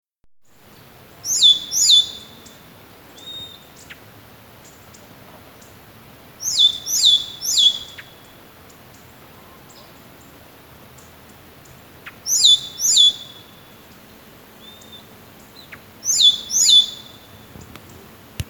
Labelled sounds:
Chiguanco Thrush (Turdus chiguanco)
- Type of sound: song
- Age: adult
- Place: Parque Nacional Calilegua, Ledesma, Jujuy, Argentina
- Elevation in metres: 1500
- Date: 2019-08-04 12:48